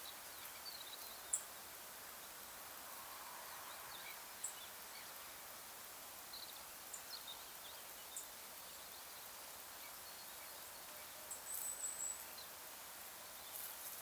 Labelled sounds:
Song Thrush (Turdus philomelos)